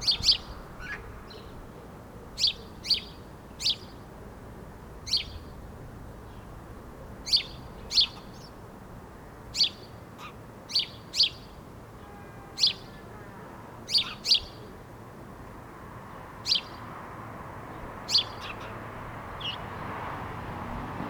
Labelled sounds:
House Sparrow (Passer domesticus)